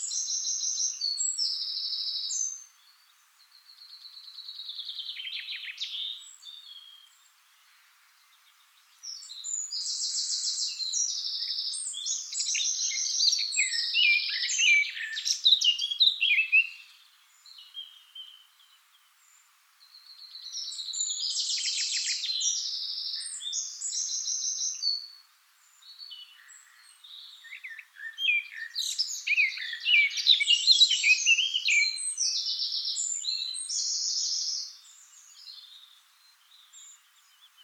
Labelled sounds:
Eurasian Blackcap (Sylvia atricapilla)